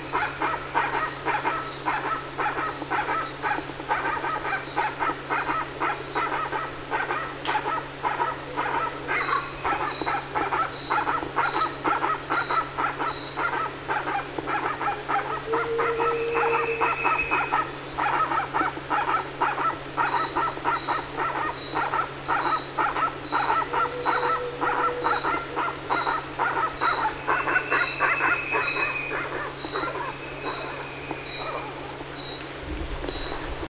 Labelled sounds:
White-crested Guan (Penelope pileata)
- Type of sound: call
- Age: adult
- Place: Parauapebas, Para, Brazil
- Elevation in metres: 440
- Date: 2020-03-03 07:00